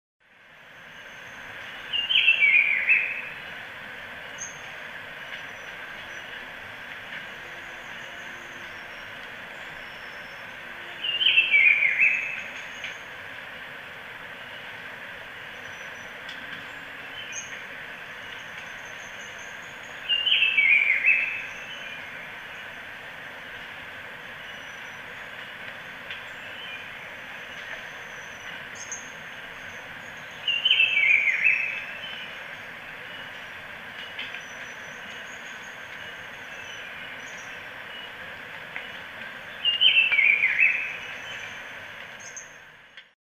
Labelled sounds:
Black-billed Peppershrike (Cyclarhis nigrirostris)
- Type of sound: song
- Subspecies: atrirostris
- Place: Esmeraldas: El Cristal Alto, Río Pachamama valley, Ecuador
- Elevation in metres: 1250